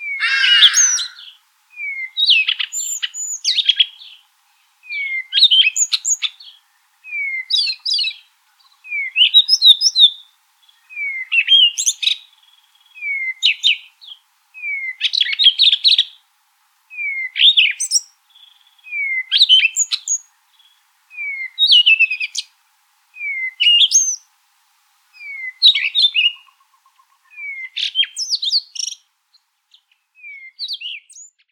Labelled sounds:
Cape Robin-Chat (Cossypha caffra)
- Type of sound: song